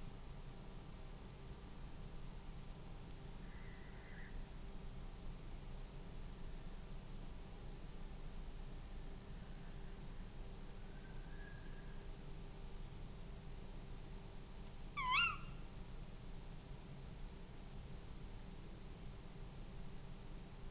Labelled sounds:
Tawny Owl (Strix aluco)